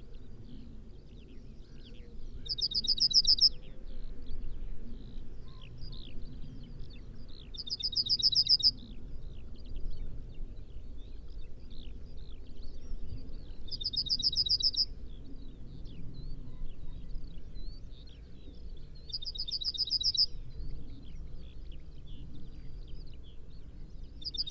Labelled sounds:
Yellowhammer (Emberiza citrinella)
- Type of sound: song